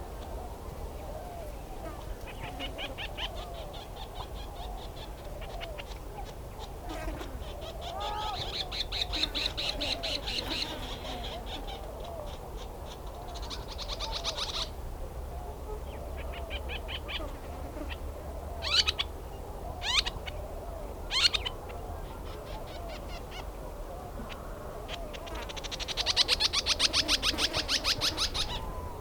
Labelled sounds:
Scissor-tailed Kite (Chelictinia riocourii)
- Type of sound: call, song
- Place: Mairamri / Yeleri / Bazamri, Konduga, Borno, Nigeria
- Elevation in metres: 320
- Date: 2022-03-09 17:30